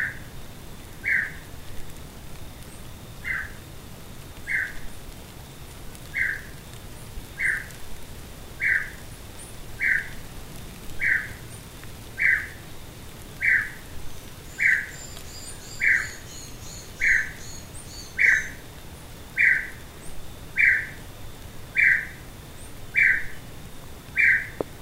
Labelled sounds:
Tawny-breasted Tinamou (Nothocercus julius)
- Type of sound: song